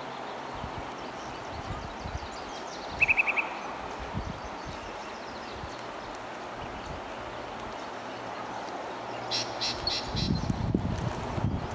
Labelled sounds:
Yellow-breasted Chat (Icteria virens)
- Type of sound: song